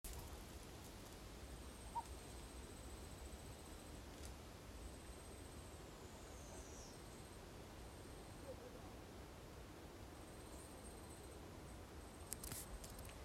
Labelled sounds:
Eurasian Wryneck (Jynx torquilla)
- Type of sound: begging call
- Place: Baihuashan, Beijing, Beijing Shi, China
- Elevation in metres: 1500
- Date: 2021-06-20 14:57